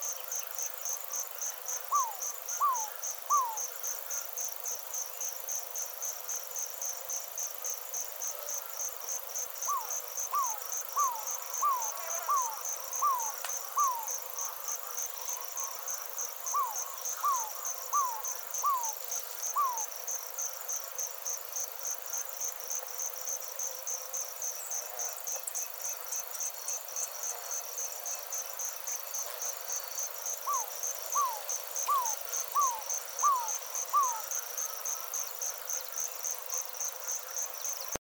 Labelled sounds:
Long-tailed Ground Dove (Uropelia campestris)
- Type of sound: song